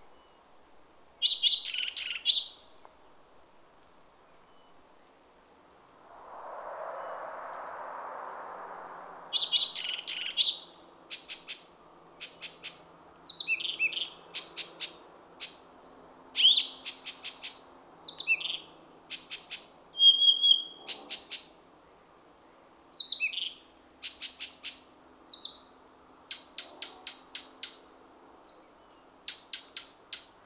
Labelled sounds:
Blyth's Reed Warbler (Acrocephalus dumetorum)